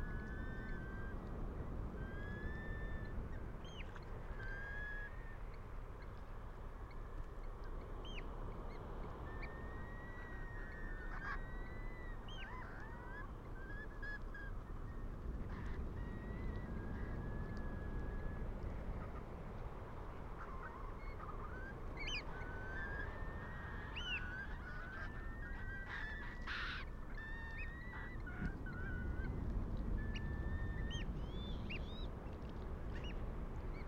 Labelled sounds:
Eurasian Whimbrel (Numenius phaeopus)
- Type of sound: call